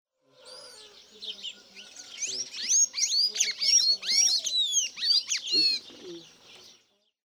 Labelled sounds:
Sayaca Tanager (Thraupis sayaca)
- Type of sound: call, song
- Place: Biritinga, Bahia, Brazil
- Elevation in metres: 340
- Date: 2017-12-17 05:00